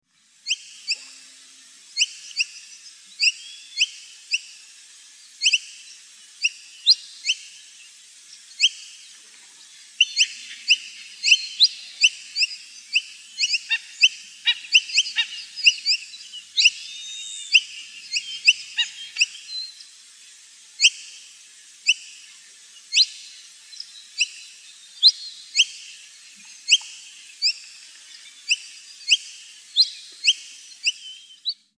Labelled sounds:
White-faced Whistling Duck (Dendrocygna viduata)
- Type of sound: alarm call
- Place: Bushwillow Estate, Vaalkop Dam Nature Reserve, near Beestekraal, North West, South Africa
- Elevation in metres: 1000
- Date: 2015-12-31 09:30
- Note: Very high, anxious whistles from a raft of ducks roosting on the shore of the dam, in response to an African Fish Eagle flying over